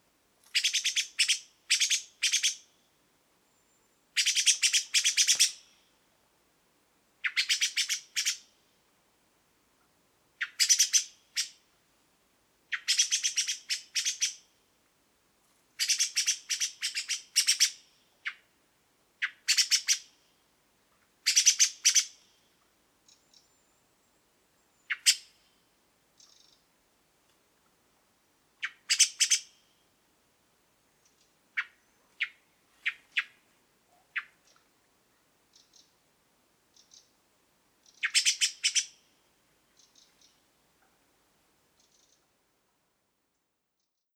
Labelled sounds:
Song Thrush (Turdus philomelos)
- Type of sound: call